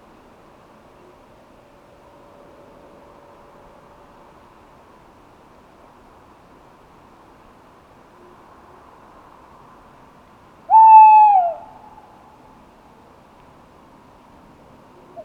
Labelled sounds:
Tawny Owl (Strix aluco)
- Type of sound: song